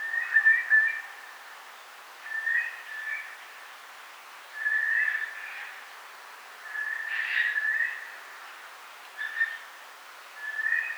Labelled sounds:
Eurasian Curlew (Numenius arquata)